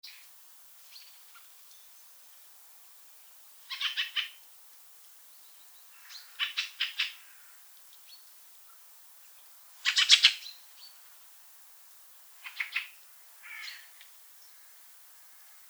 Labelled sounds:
Fieldfare (Turdus pilaris)
- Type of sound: call, social calls
- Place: Achselschwanger Flur near Keltenschanze, near Utting am Ammersee, Landsberg, Oberbayern, Bayern, Germany
- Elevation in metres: 600
- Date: 2019-10-11 10:00
- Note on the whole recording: Four Fieldfares in a big tree in a field hedge for about ten minutes. Warm and sunny weather. Two types of calls: "Schackern" and special sharp calls (00:18, 00:31, 00:56, 01:05, in 00:46/47 with two elements). At the end takeoff